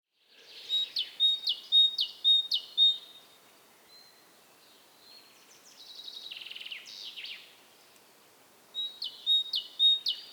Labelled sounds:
Great Tit (Parus major)
- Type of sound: song
- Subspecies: intermedius
- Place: Darkesh, Maneh Va Samalqan, North Khorasan Province, Iran
- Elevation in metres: 1600
- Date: 2022-04-29 11:30
- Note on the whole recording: Same bird as XC744211. High-pass filtered. sd702 + me66